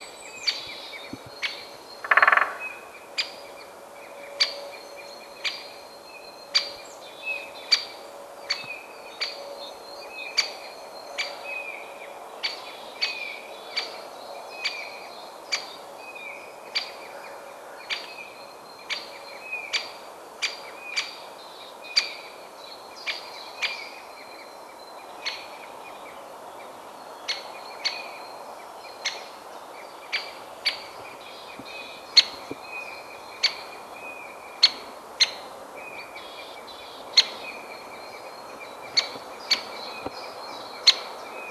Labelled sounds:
Great Spotted Woodpecker (Dendrocopos major)
- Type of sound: call
- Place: Siebentischwald, Augsburg, Bavarian Swabia, Bavaria, Germany
- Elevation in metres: 500
- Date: 2014-03-25 09:30
- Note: in mixed forest -& Pyrrhula pyrrhula, call